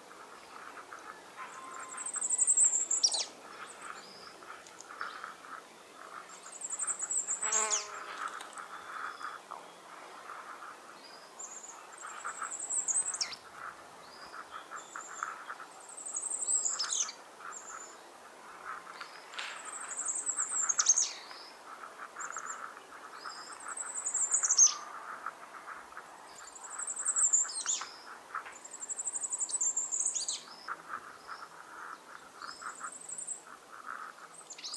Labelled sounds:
Goldcrest (Regulus regulus)
- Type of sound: song